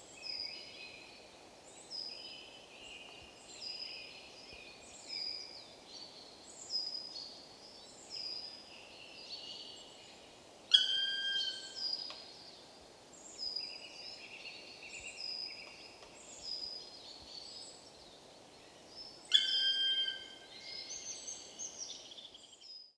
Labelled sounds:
Black Woodpecker (Dryocopus martius)
- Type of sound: call